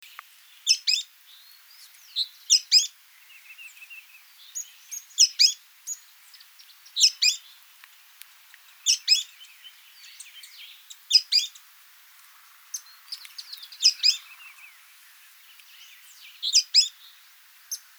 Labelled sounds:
Sooty-fronted Spinetail (Synallaxis frontalis)
- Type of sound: call
- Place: Buenos Aires, Comuna 1, Buenos Aires, Argentina
- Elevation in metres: 10
- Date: 2017-09-12 11:00
- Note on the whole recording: Another Sooty-fronted Spinetail calling from bushes that are on the north side of Costanera Sur Ecological Reserve in Buenos Aires, with Rio de la Plata about 20 meters behind the bushes. Several Spinetails have been called from this row of bushes, with this Spinetail calling from an exposed branch. Sunny day with mild breezes, temperatures about 16 degrees